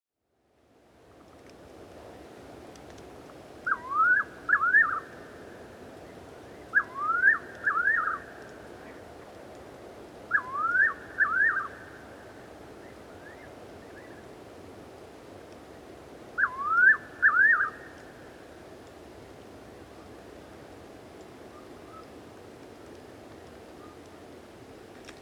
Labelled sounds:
Fiery-necked Nightjar (Caprimulgus pectoralis)
- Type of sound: song
- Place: Makhado Local Municipality (near Louis Trichardt), Vhembe District Municipality, Limpopo, South Africa
- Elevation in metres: 1100
- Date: 2023-09-02 23:30